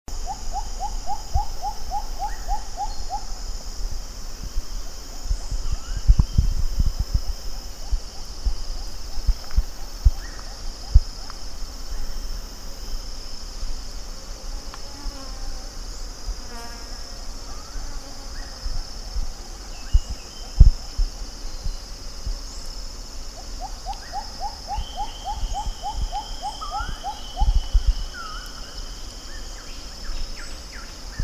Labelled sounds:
Amboyna Cuckoo-Dove (Macropygia amboinensis)
- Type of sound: song
- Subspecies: amboinensis
- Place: Wamlana Village logging road, Buru, Moluccas, Indonesia
- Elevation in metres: 1100
- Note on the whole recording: Recorded in October 2012 by James Eaton